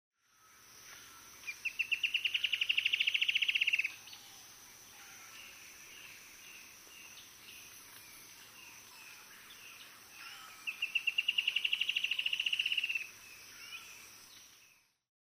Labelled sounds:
Pygmy Antwren (Myrmotherula brachyura)